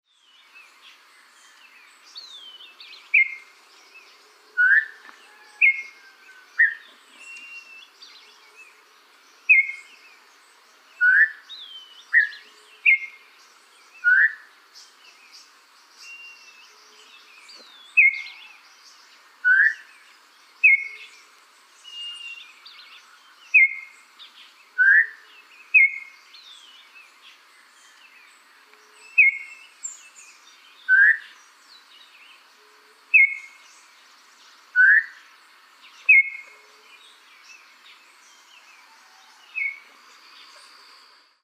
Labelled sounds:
Black-striped Sparrow (Arremonops conirostris)
- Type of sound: song
- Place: Mindo, Pichincha, Ecuador
- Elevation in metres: 1200
- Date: 2013-12-05 07:20